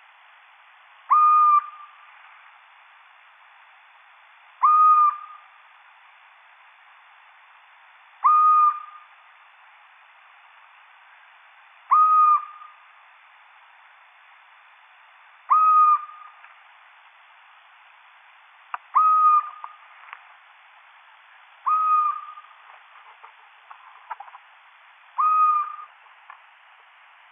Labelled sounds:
Little Owl (Athene noctua)
- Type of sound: call